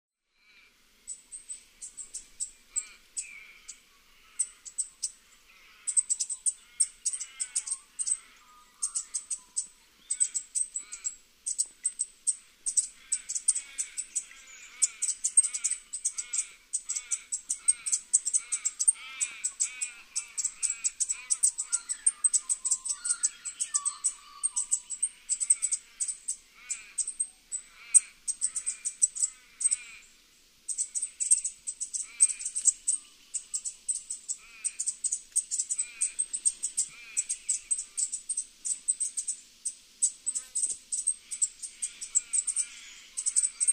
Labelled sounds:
Striated Thornbill (Acanthiza lineata)
- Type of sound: call
- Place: Tooborac State Forest, Victoria, Australia
- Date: 2023-10-15 09:00